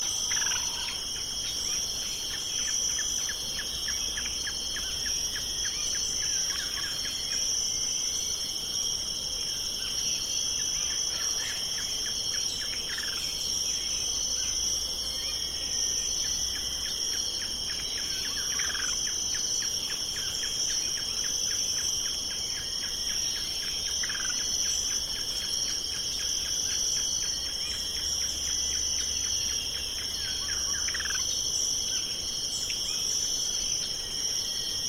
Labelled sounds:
Plain-crowned Spinetail (Synallaxis gujanensis)
- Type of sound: song
- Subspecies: gujanensis
- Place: Paragominas, PA, Brazil, Bacia 423
- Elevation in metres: 423
- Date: 2010-11-01 05:38